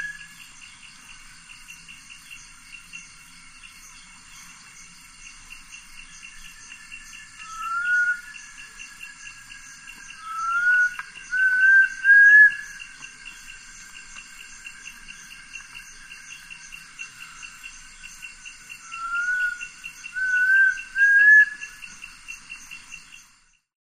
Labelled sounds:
Finsch's Rufous Thrush (Stizorhina finschi)